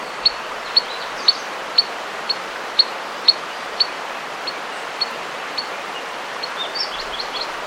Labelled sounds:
Brown Bush Warbler (Locustella luteoventris)
- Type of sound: call
- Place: Longcanggou, Yingjing, Sichuan, China
- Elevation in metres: 1800
- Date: 2015-06-10 13:00